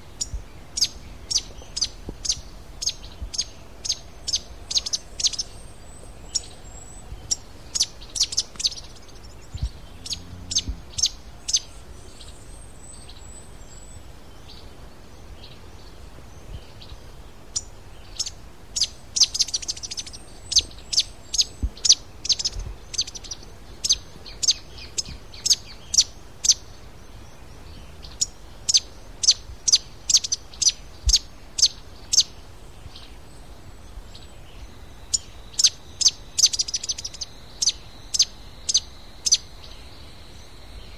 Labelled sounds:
Common Bush Tanager (Chlorospingus flavopectus)
- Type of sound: song